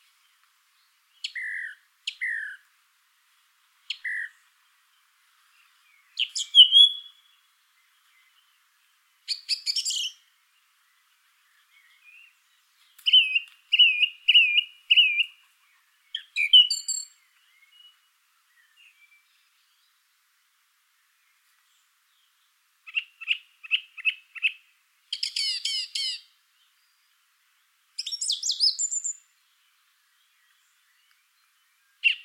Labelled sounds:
Song Thrush (Turdus philomelos)
- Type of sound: song